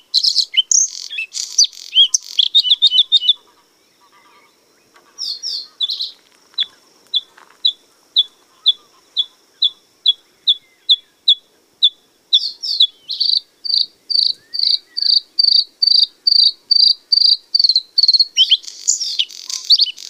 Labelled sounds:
Bluethroat (Luscinia svecica)
- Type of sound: song